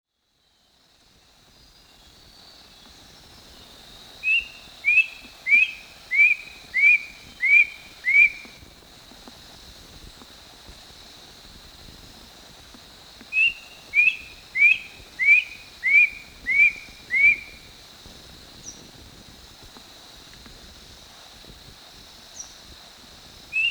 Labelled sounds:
Rusty-breasted Cuckoo (Cacomantis sepulcralis)
- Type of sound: song
- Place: Mount Kitanglad, Mindanao, Philippines